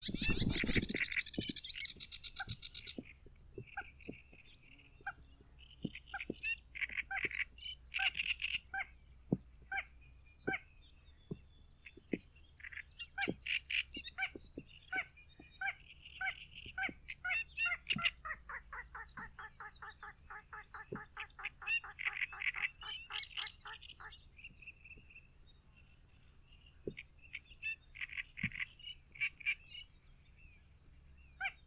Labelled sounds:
Little Crake (Zapornia parva)
- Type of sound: song, subsong
- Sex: male
- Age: adult
- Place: Gmina Żytno (near Pukarzów), Powiat radomszczański, Łódzkie, Poland
- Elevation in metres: 220
- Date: 2021-05-13 15:30